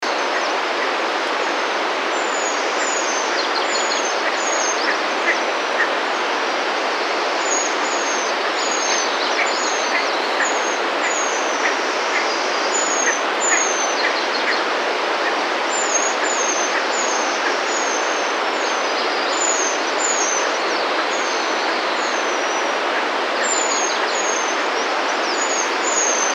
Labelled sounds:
Temminck's Tragopan (Tragopan temminckii)
- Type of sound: call
- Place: Longcanggou, Yingjing, Sichuan, China
- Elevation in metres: 2000
- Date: 2013-05-25 17:02